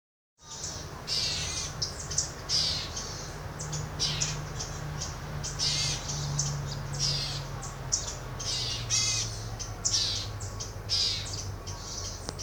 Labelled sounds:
Grey Catbird (Dumetella carolinensis)
- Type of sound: call
- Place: Lakeview Drive Ponds, Bahamas
- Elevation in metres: 10
- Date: 2014-12-12 07:30